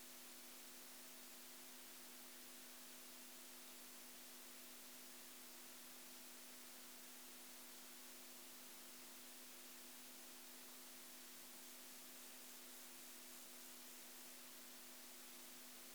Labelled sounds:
Chorthippus mollis
- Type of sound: calling song